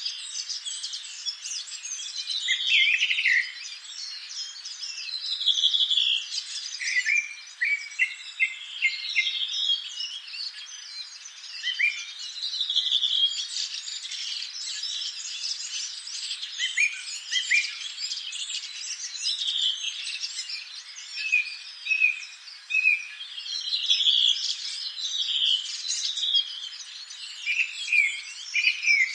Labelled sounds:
Song Thrush (Turdus philomelos)
- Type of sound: song